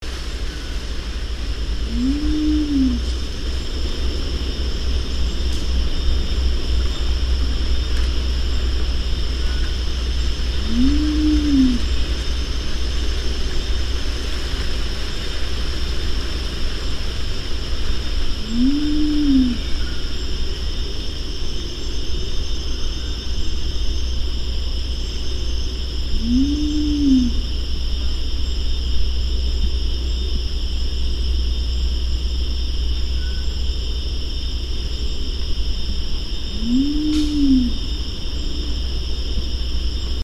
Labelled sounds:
Green Imperial Pigeon (Ducula aenea)
- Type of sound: song
- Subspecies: andamanica
- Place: Mount Harriet, South Andaman, India
- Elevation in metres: 200
- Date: 2006-12-16 16:10